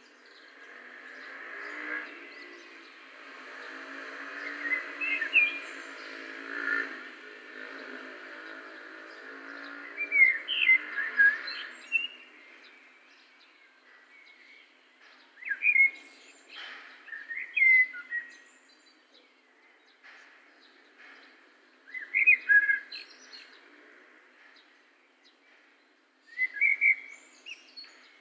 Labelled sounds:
Common Blackbird (Turdus merula)